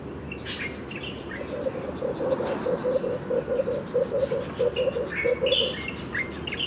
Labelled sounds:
Red Collared Dove (Streptopelia tranquebarica)
- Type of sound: song
- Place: Jiadong Township, Taiwan
- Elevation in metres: 10
- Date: 2020-10-04 06:00